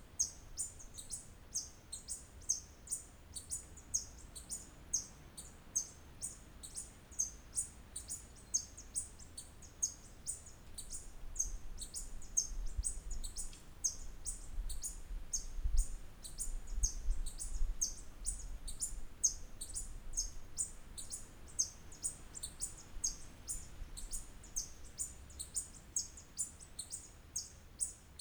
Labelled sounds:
Lesser Violetear (Colibri cyanotus)
- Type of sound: song